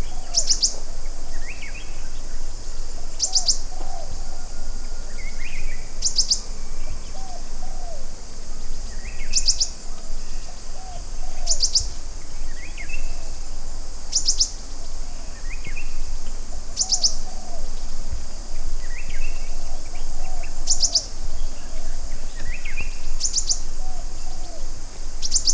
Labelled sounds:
Van Hasselt's Sunbird (Leptocoma brasiliana)
- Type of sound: calls male